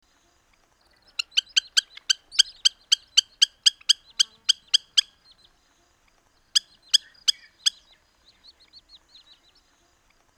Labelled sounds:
Spur-winged Lapwing (Vanellus spinosus)
- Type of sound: call
- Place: Bilen Lodge, Ethiopia
- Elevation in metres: 800
- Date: 2014-12-22 16:00
- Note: calls from one of the birds in XC267438